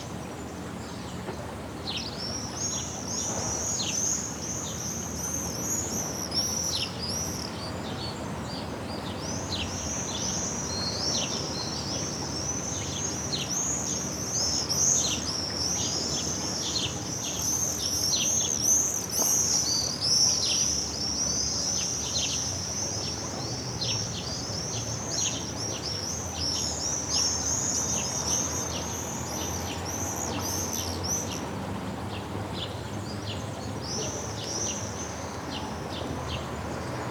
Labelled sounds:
Common Swift (Apus apus)
- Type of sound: flight call